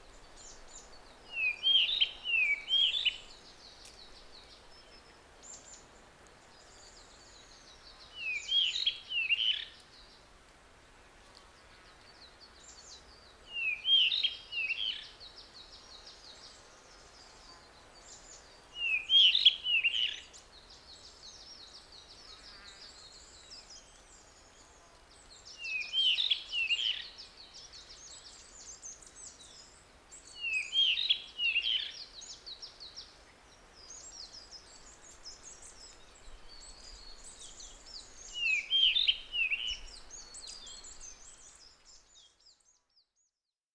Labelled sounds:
Chestnut-bellied Rock Thrush (Monticola rufiventris)
- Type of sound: song